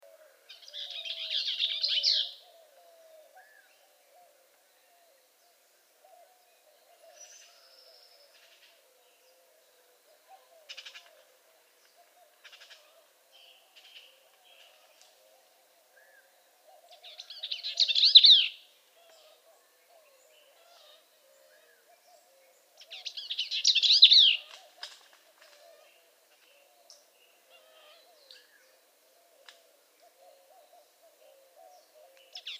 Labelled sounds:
Bell's Vireo (Vireo bellii)
- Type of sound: song
- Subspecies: arizonae
- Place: Zona de Restauración Laguna Grande, Baja California, Mexico
- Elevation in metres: 10
- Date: 2021-05-15 06:08